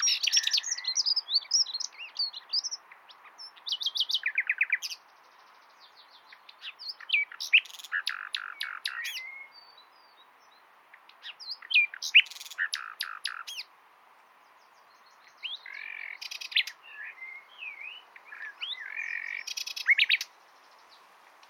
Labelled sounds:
Common Nightingale (Luscinia megarhynchos)
- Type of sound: song